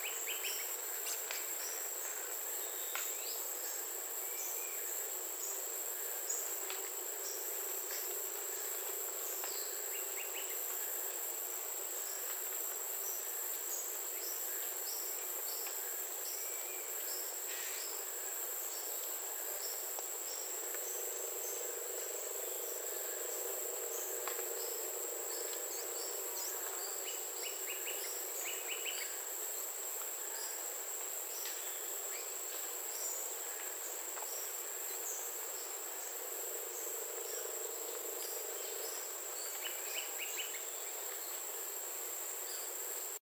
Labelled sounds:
Sooty-headed Tyrannulet (Phyllomyias griseiceps)
- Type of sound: daytime song